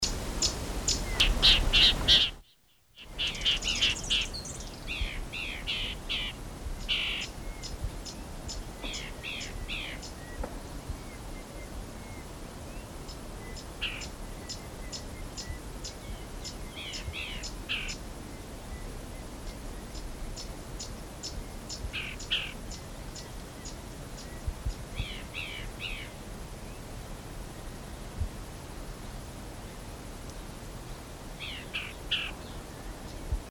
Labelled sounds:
Grass Wren (Cistothorus platensis)
- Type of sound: call
- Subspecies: tolimae
- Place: Finca Yerbabuenal (sobre Toche), canon del rio Toche, Tolima, Colombia
- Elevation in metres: 2400
- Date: 1998-10-02 06:45
- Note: Also colibri coruscans